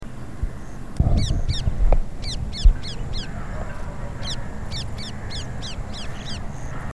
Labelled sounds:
Rose-ringed Parakeet (Psittacula krameri)
- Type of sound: flight call
- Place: Baga Fields, Goa, India
- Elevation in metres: 3
- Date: 2010-01-08